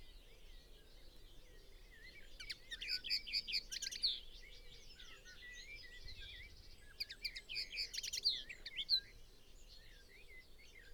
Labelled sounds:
Common Linnet (Linaria cannabina)
- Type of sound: song